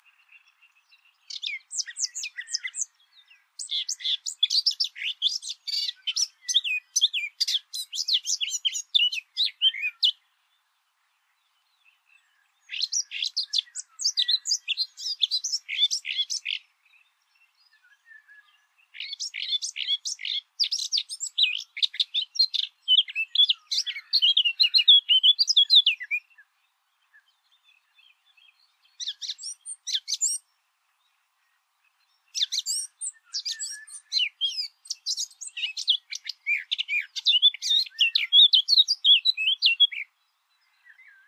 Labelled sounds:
Eurasian Blackcap (Sylvia atricapilla)
- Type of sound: song
- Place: Oder-Spree (near Spreenhagen), Brandenburg, Germany
- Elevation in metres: 40
- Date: 2023-05-03 05:55